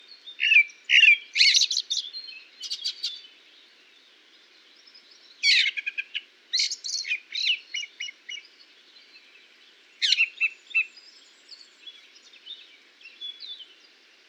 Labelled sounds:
Ring Ouzel (Turdus torquatus)
- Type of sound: flight call, song
- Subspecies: alpestris
- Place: Le Reposoir, Haute-Savoie, Auvergne-Rhône-Alpes, France
- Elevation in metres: 1600
- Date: 2020-06-10 07:00